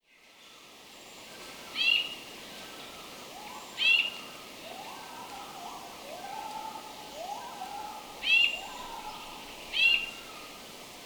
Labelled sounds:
Olive Bulbul (Iole viridescens)
- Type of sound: call, song
- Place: Thi Nuey Station, Thung Yai Naresuan Wildlife Sanctuary, Thailand
- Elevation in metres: 900
- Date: 2016-12-31 09:12